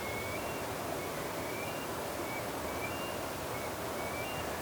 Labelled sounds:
Eurasian Stone-curlew (Burhinus oedicnemus)
- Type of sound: nocturnal flight call
- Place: Urbanização Mato Santo Espírito, Tavira, Faro, Portugal
- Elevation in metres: 30
- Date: 2021-02-16 05:15